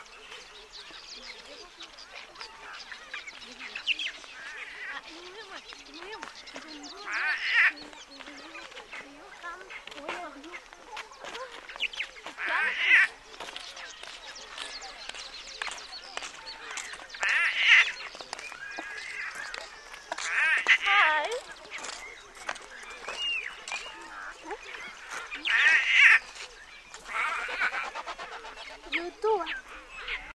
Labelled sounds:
Splendid Starling (Lamprotornis splendidus)
- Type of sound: song